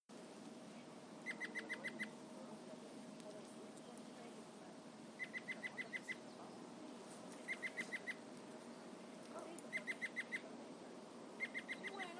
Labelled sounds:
Northern White-fringed Antwren (Formicivora intermedia)
- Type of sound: song
- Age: adult
- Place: Parque La Fila, urb. San Luís, mun. Baruta, Ccs, Miranda, Venezuela
- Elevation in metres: 950
- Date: 2019-11-03 09:48